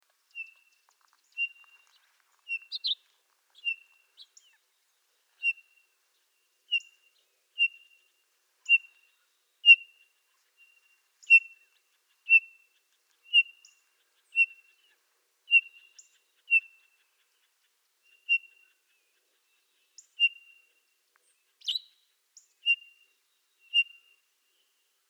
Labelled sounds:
Townsend's Solitaire (Myadestes townsendi)
- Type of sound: call, song
- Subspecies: townsendi
- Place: Silver Creek, Cave Creek Canyon, Cochise County, Arizona, United States
- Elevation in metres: 1500
- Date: 2022-10-29 08:01